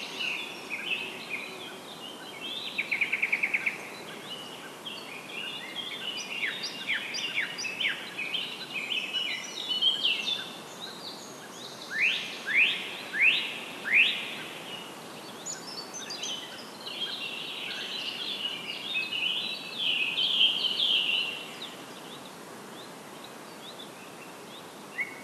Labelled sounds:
Song Thrush (Turdus philomelos)
- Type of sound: song